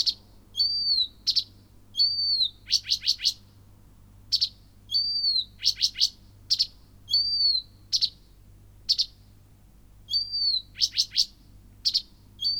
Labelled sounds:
Blyth's Reed Warbler (Acrocephalus dumetorum)